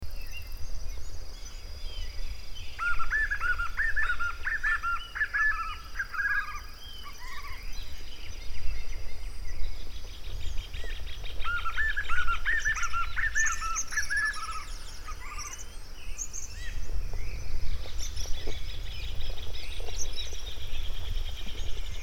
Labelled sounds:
White-eared Puffbird (Nystalus chacuru)
- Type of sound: song
- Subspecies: chacuru
- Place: Forestal Belga (Cruce Caballero), San Pedro, Misiones, Argentina
- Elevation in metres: 420
- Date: 2019-10-20 08:00